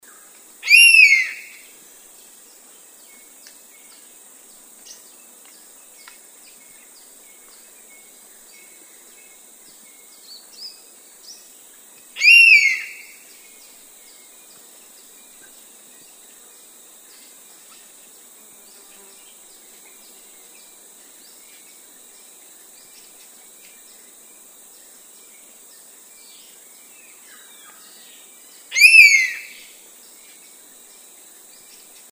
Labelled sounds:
Crested Serpent Eagle (Spilornis cheela)
- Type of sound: call
- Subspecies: pallidus
- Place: Kinabatangan Jungle Camp, Lower Kinabatangan River, Sabah, Borneo, Malaysia
- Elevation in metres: 20
- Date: 2008-06-17